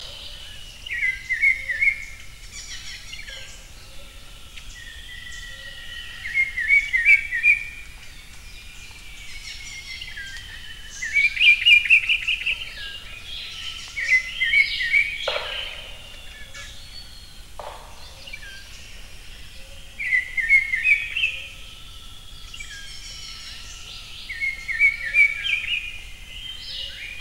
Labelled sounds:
Red-crowned Ant Tanager (Habia rubica)